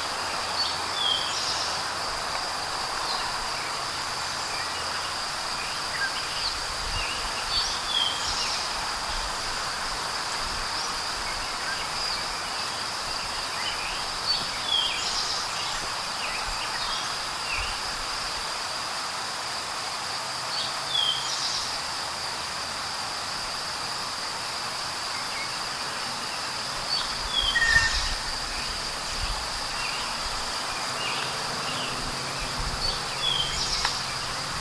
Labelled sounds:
Eastern Towhee (Pipilo erythrophthalmus)
- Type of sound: song